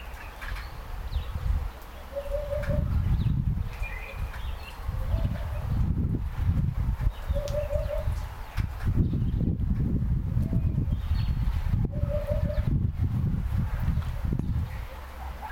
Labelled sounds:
African Hoopoe (Upupa africana)
- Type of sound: call